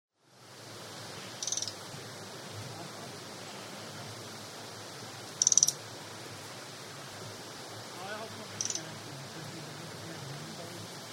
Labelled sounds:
Red-breasted Flycatcher (Ficedula parva)
- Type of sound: call
- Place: Björn, Uppland, Sweden
- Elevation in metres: 0
- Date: 2011-09-11 12:30